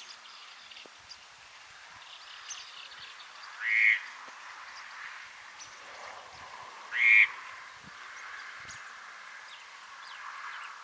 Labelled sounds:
Chalk-browed Mockingbird (Mimus saturninus)
- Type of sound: call